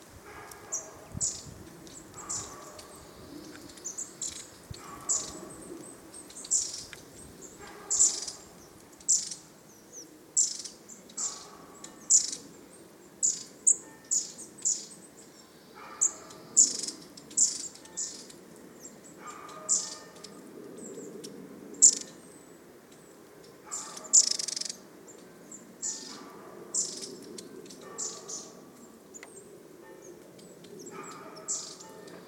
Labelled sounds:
Long-tailed Tit (Aegithalos caudatus)
- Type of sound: call
- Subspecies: europaeus
- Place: Raizeux, Yvelines, Île-de-France, France
- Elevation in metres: 130
- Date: 2020-01-16 10:30